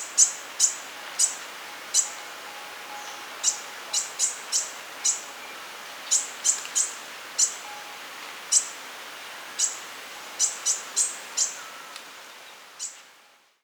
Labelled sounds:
Black-throated Sunbird (Aethopyga saturata)
- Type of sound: call